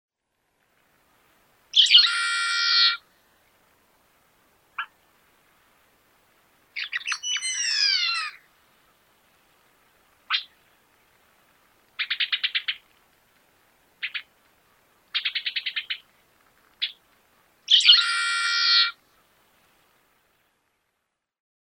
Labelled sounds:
Yellow-winged Blackbird (Agelasticus thilius)
- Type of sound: song
- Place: Estancia La Verdosa (San Enrique), Partido de 25 de Mayo, Buenos Aires, Argentina., Argentina
- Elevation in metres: 45
- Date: 2001-10-20